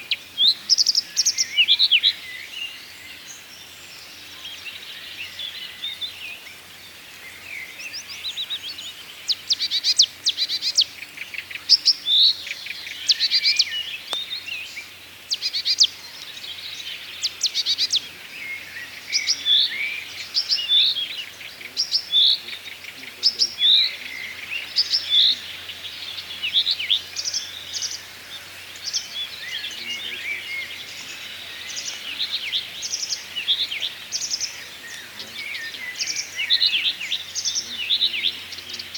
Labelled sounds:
Blyth's Reed Warbler (Acrocephalus dumetorum)
- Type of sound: song